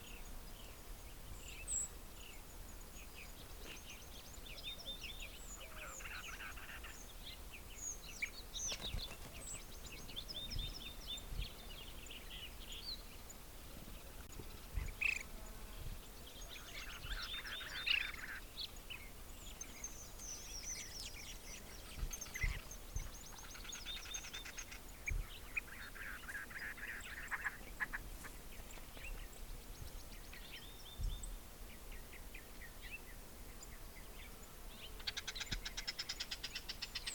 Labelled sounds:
Cactus Wren (Campylorhynchus brunneicapillus)